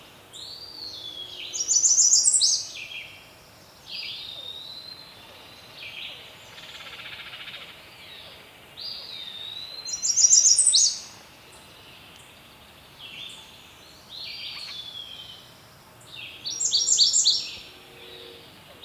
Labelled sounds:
American Redstart (Setophaga ruticilla)
- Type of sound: song
- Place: United States Nerstrand Big Woods SP, Rice, Minnesota, United States
- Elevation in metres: 350
- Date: 2011-06-05 07:18